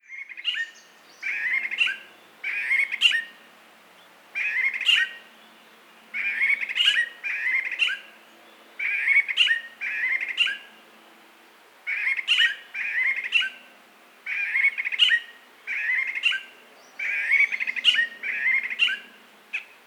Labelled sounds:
Reunion Bulbul (Hypsipetes borbonicus)
- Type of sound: call, duet, song
- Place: Roche Merveilleuse, Cilaos, Reunion Island, France
- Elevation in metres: 1400
- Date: 2017-09-29 10:00